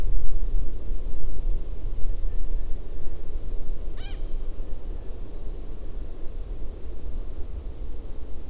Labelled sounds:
Short-eared Owl (Asio flammeus)
- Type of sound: flight call
- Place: Coddstown, Wexford, County Wexford, Ireland
- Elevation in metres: 0
- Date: 2023-03-03 20:30
- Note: Just one call. Nocturnal